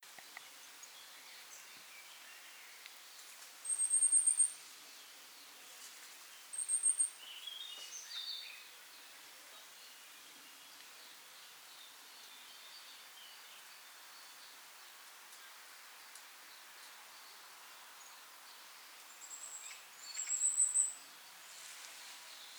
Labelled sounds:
Common Firecrest (Regulus ignicapilla)
- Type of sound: song
- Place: Domme, Dordogne, Nouvelle-Aquitaine, France
- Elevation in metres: 260
- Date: 2018-04-30 14:00